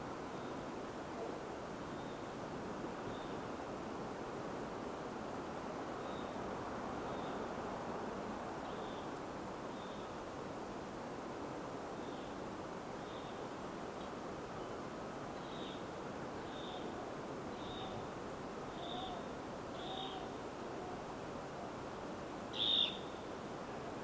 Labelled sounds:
Dunlin (Calidris alpina)
- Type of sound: call, flight call, nocturnal flight call
- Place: Filey, North Yorkshire, England, United Kingdom
- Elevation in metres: 40
- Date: 2021-05-13 22:45